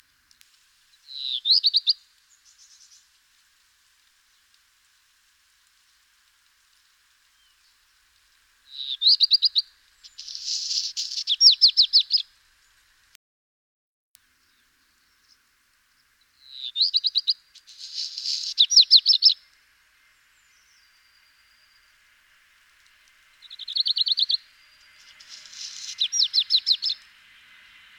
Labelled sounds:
Black Redstart (Phoenicurus ochruros)
- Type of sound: song
- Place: Toulouse, Haute-Garonne, Occitanie, France
- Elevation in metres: 140
- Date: 2018-03-28 10:56